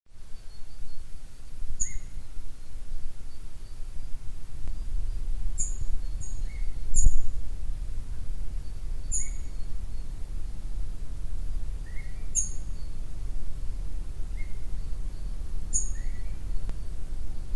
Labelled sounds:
Cinnamon-bellied Saltator (Saltator grandis)
- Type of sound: contact call?
- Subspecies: vigorsii
- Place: La Bajada, San Blas, Nayarit, Mexico
- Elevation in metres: 350
- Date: 2008-12-22 10:00